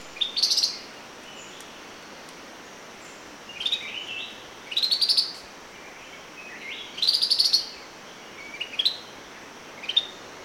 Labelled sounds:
Brown-cheeked Fulvetta (Alcippe poioicephala)
- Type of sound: call
- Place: Tambon Mae Tho, Amphoe Mueang Tak, Chang Wat Tak, Thailand
- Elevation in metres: 950
- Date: 2014-03-08 09:00
- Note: One in bamboo, along steep trail to Ton Krabak Yai, through tall primary forest with bamboo